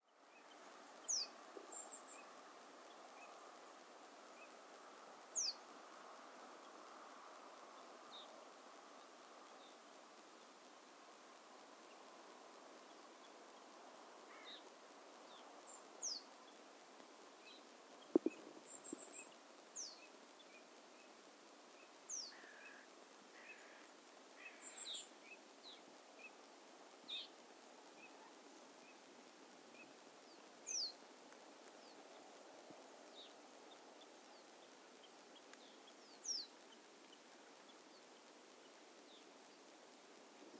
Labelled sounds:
Common Reed Bunting (Emberiza schoeniclus)
- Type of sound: call, flight call
- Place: Codigoro, Province of Ferrara, Emilia-Romagna, Italy
- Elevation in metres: 0
- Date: 2021-12-28 8:34